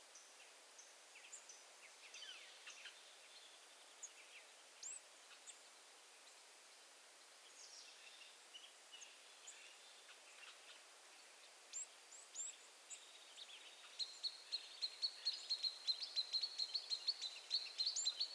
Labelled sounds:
Pygmy Nuthatch (Sitta pygmaea)
- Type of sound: call